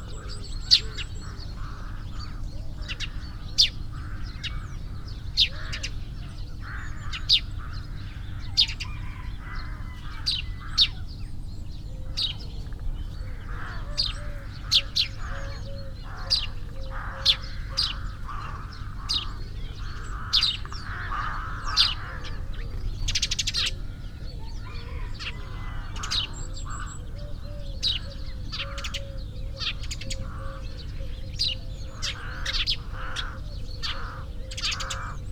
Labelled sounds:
Eurasian Tree Sparrow (Passer montanus)
- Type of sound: call